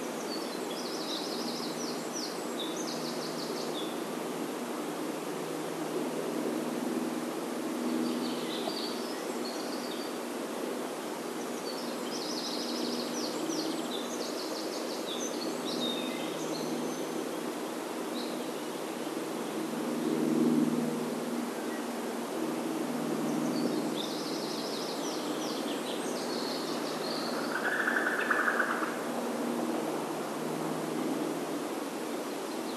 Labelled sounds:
Common Cuckoo (Cuculus canorus)
- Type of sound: trillern